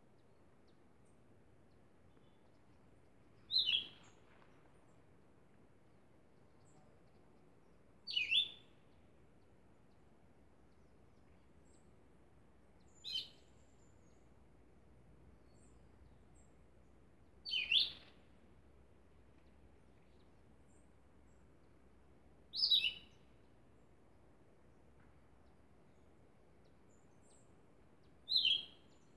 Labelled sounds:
Andean Solitaire (Myadestes ralloides)
- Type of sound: song